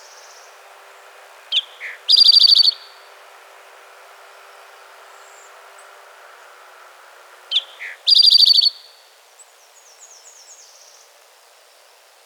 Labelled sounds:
Eastern Towhee (Pipilo erythrophthalmus)
- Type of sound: song